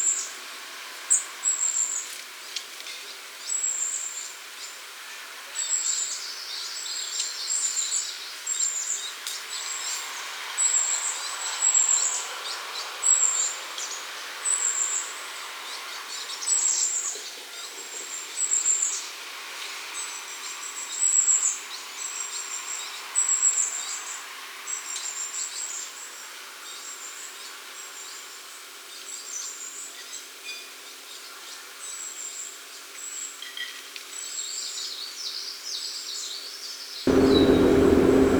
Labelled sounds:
Long-tailed Tit (Aegithalos caudatus)